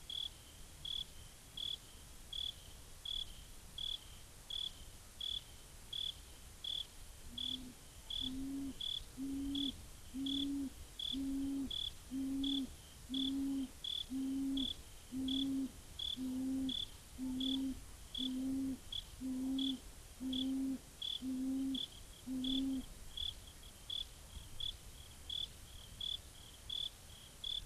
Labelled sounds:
Tawny Frogmouth (Podargus strigoides)
- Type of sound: call